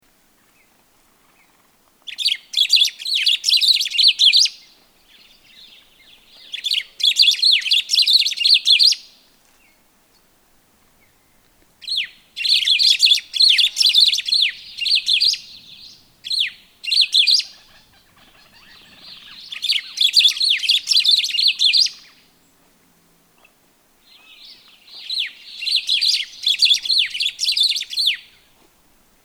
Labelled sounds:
Black-throated Saltator (Saltatricula atricollis)
- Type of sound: canto
- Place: Morro do Cristo, Palmas-TO, Tocantins, Brazil
- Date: 2016-04-09 08:45
- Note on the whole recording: habitat:Cerrado; recorder:Sony PCM-M10; microphone:Sennheiser ME-066; volume setting:5.; weather:Nublado